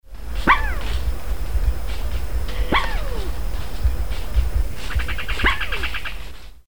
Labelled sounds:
Bare-faced Curassow (Crax fasciolata)
- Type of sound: call
- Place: Pousada Pixaim, Transpantaneira, Brazil